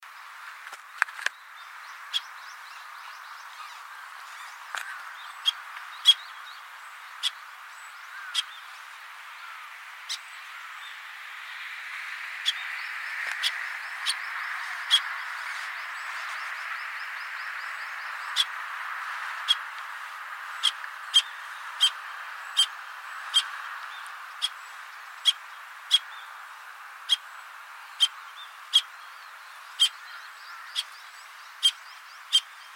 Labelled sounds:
Black-naped Tern (Sterna sumatrana)
- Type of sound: call
- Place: Ogimi, Okinawa Prefecture, Japan
- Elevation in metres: 0
- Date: 2014-08-10 09:30
- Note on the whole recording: calls from flying bird